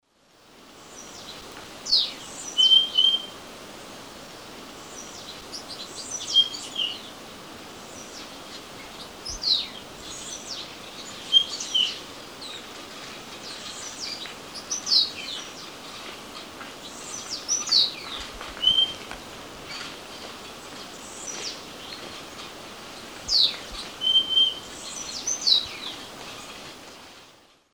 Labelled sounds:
Purple-throated Euphonia (Euphonia chlorotica)
- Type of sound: call
- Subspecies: taczanowskii
- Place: Amazonas: near Balsas, Peru
- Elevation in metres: 1000